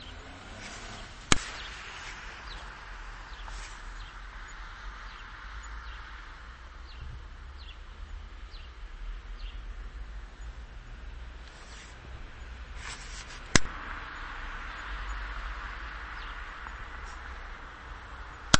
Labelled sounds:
House Sparrow (Passer domesticus)
- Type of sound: call
- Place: Gmina Kęty (near Kęty), Powiat oświęcimski, Małopolskie, Poland
- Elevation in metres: 280
- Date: 2021-02-09 13:59